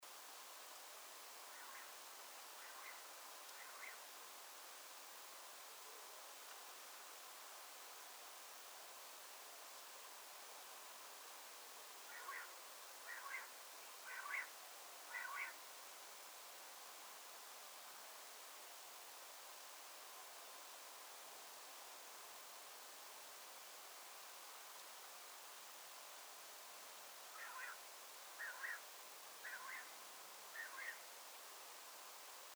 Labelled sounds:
Common Quail (Coturnix coturnix)
- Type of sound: call, flight call
- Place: Mortel, Mook en Middelaar, Limburg, Netherlands
- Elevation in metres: 20
- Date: 2019-05-30 01:48